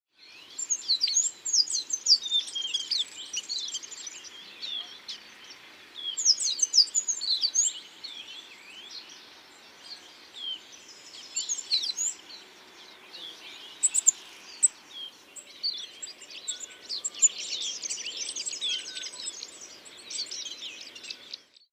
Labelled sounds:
Forest Canary (Crithagra scotops)